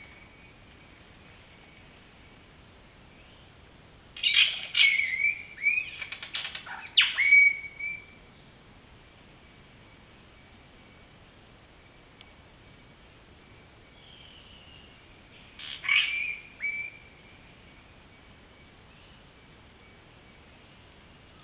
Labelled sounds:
Tooth-billed Bowerbird (Scenopoeetes dentirostris)
- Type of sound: song